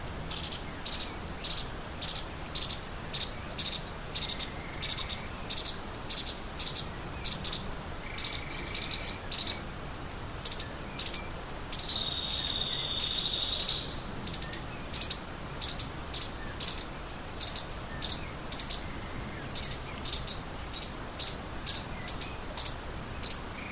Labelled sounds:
Pallid Spinetail (Cranioleuca pallida)
- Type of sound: call
- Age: adult
- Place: Rio Branco do Sul, Paraná, Brazil
- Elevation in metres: 900
- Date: 2024-02-22 09:25